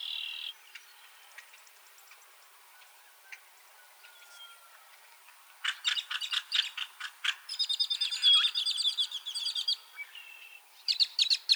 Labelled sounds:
Great-tailed Grackle (Quiscalus mexicanus)
- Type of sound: song